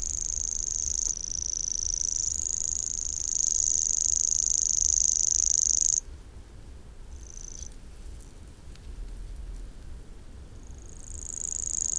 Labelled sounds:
Common Grasshopper Warbler (Locustella naevia)
- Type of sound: song